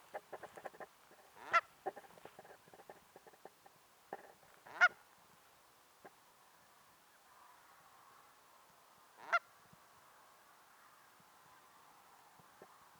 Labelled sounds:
Barnacle Goose (Branta leucopsis)